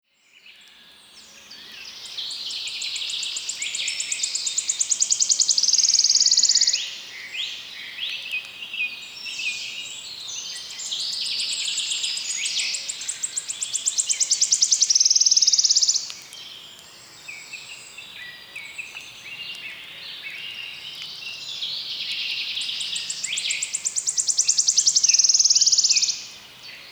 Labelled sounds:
Wood Warbler (Phylloscopus sibilatrix)
- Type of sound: song
- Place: Naturpark Stromberg-Heuchelberg, Baden-Württemberg, Germany
- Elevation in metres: 320
- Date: 2015-05-04